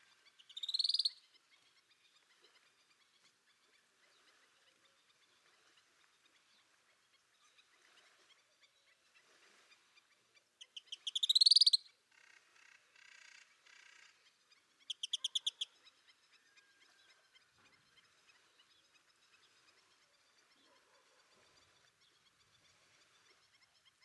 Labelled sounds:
Tropical Kingbird (Tyrannus melancholicus)
- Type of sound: song